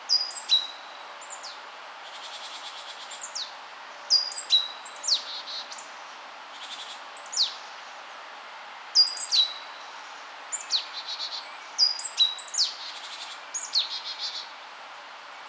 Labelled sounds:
Great Tit (Parus major)
- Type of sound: call
- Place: Gemeinde Schlins (near Schlins), Feldkirch, Vorarlberg, Austria
- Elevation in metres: 550
- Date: 2021-02-16 16:30